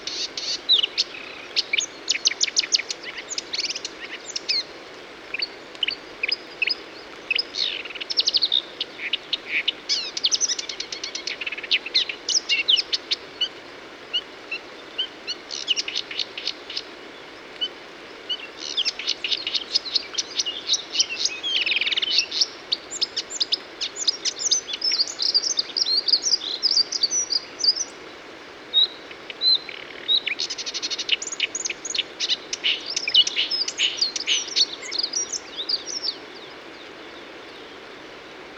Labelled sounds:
Marsh Warbler (Acrocephalus palustris)